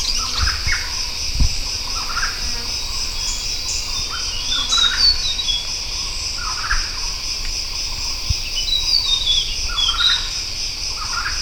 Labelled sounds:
Collared Babbler (Gampsorhynchus torquatus)
- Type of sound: call